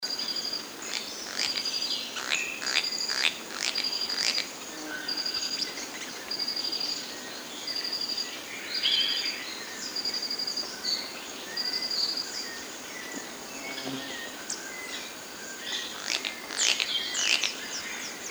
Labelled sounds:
Black-tailed Tityra (Tityra cayana)
- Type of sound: song
- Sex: female
- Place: Serra do Mar State Park. Santa Virgínia, Brazil
- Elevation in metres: 900
- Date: 1998-01-02 09:36
- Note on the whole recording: montane forest - pair vocalized but only female recorded in this cut